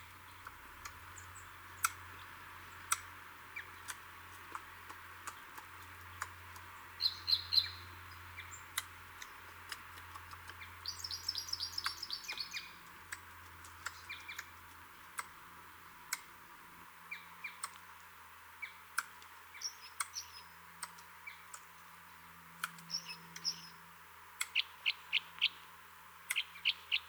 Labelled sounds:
Red Crossbill (Loxia curvirostra)